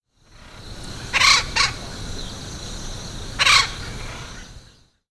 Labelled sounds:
Acorn Woodpecker (Melanerpes formicivorus)
- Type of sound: call
- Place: Hunter Canyon, Cochise County, Arizona, United States
- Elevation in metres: 1900
- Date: 2017-08-06 08:30
- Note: Unfiltered call from one of a pair